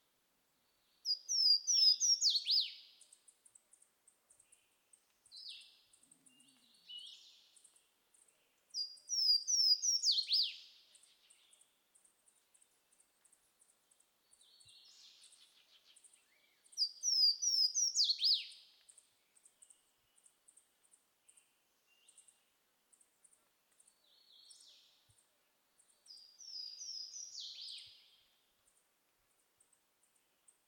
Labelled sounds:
Swainson's Warbler (Limnothlypis swainsonii)
- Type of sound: song
- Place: New Haven (near Fayetteville), Fayette County, West Virginia, United States
- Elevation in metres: 600
- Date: 2018-06-30 07:30